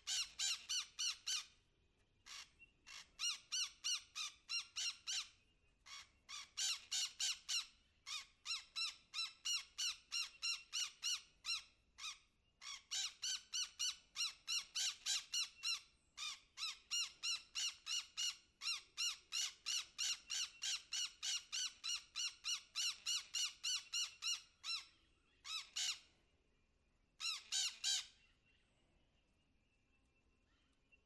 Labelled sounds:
Scarlet-fronted Parakeet (Psittacara wagleri)
- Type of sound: call